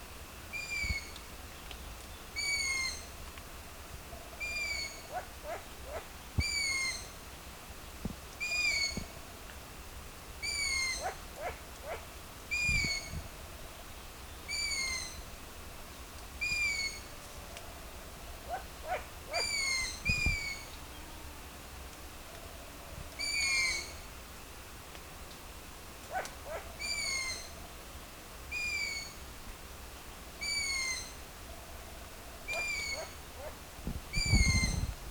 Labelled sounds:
Long-eared Owl (Asio otus)